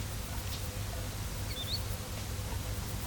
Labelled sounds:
Green Sandpiper (Tringa ochropus)
- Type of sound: nocturnal flight call
- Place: Sare, Pyrénées-Atlantiques, Nouvelle-Aquitaine, France
- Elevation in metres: 440
- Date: 2021-08-19 04:06